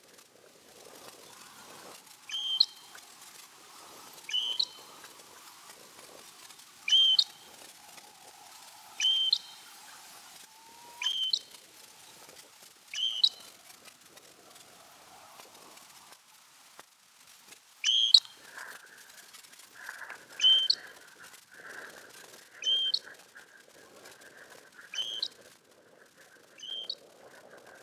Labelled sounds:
Great Grey Shrike (Lanius excubitor)
- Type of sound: call